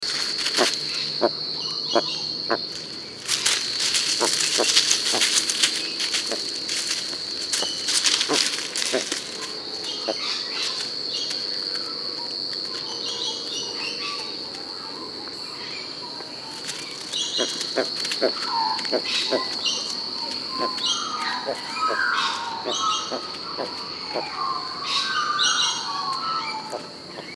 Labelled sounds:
Australian Brushturkey (Alectura lathami)
- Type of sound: Call
- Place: Witches Falls, Tamborine NP Qld, Australia
- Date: 2011-12-27 12:12